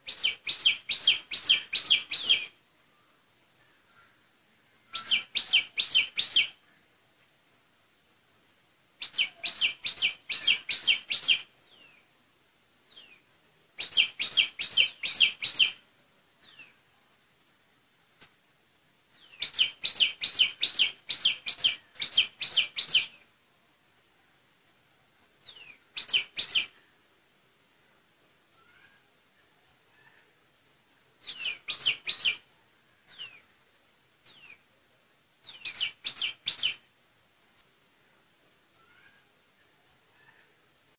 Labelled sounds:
Common Tailorbird (Orthotomus sutorius)
- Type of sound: call